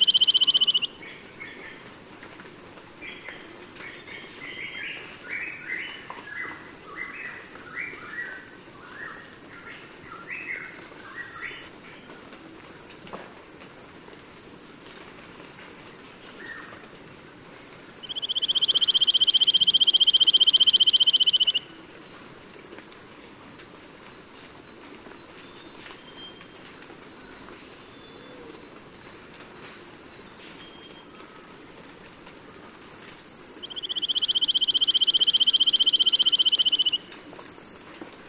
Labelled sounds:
Little Bronze Cuckoo (Chrysococcyx minutillus)
- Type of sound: song